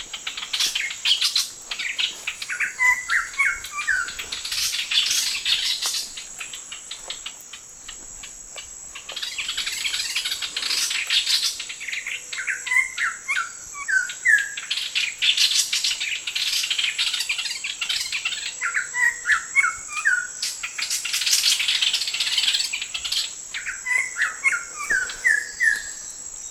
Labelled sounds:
Black-cheeked Ant Tanager (Habia atrimaxillaris)